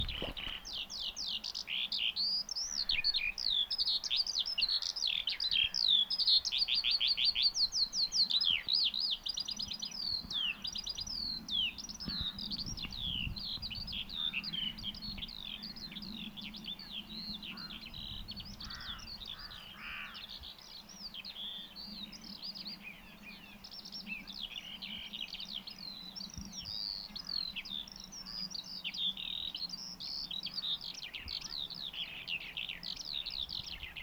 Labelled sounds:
Eurasian Skylark (Alauda arvensis)
- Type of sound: song
- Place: Water Eaton, Oxfordshire, England, United Kingdom
- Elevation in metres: 60
- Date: 2021-02-27 10:53